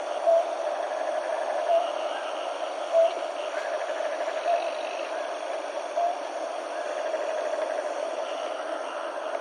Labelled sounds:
Greater Painted-snipe (Rostratula benghalensis)
- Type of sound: call
- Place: Marina East Drive, Singapore
- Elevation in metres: 0
- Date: 2022-11-13 06:21